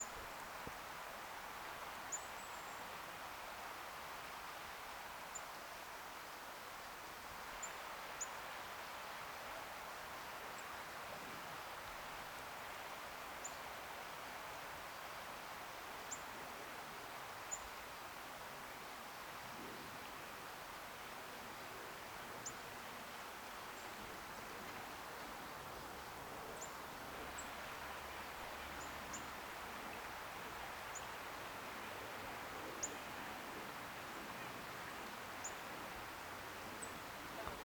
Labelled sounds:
Carolina Chickadee (Poecile carolinensis)
- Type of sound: call
- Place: Valley Forge National Historical Park, Montgomery County, Pennsylvania, United States
- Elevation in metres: 60
- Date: 2017-01-14 15:30